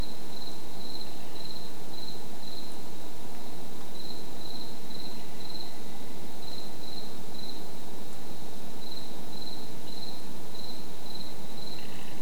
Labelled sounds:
Common Moorhen (Gallinula chloropus)
- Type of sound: nocturnal flight call
- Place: Beaumont-lès-Valence, Drôme, Auvergne-Rhône-Alpes, France
- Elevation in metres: 150
- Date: 2020-04-21 04:47